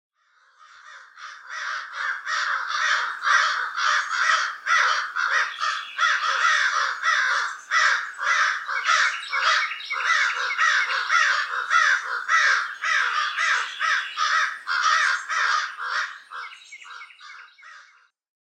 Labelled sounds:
American Crow (Corvus brachyrhynchos)
- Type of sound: alarm call
- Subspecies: brachyrhynchos
- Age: adult
- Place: Skidaway Island, Chatham County, GA USA, United States
- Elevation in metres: 5
- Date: 2021-05-16 14:30
- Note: A small gang, 3- 5 birds, mobbing an unseen predator. Likely a Barred Owl or a Cooper's Hawk. A raucus sound that carries long distances